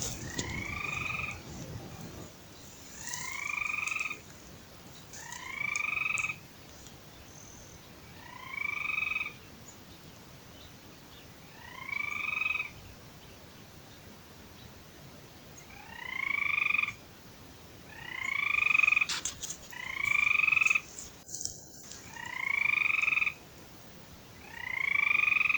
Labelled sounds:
Pale-bellied Tapaculo (Scytalopus griseicollis)
- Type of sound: call
- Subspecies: griseicollis
- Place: Puerta de Rayo, Subachoque, Cundinamarca, Colombia
- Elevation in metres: 3100
- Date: 2019-01-27 09:00